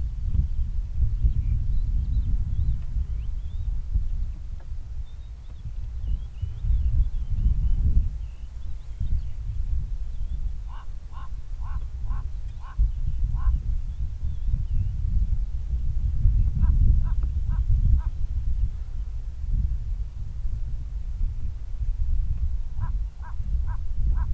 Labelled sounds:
Northern Raven (Corvus corax)
- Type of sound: call